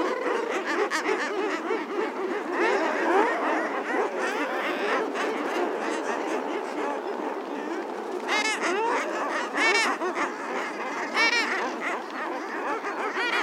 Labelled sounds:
Common Murre (Uria aalge)
- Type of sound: call